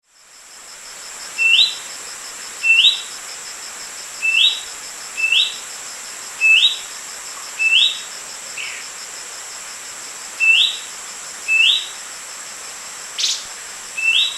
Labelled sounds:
Ferruginous Babbler (Pellorneum bicolor)
- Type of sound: call
- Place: SAFE project, Sabah, Borneo, Malaysia
- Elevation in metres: 400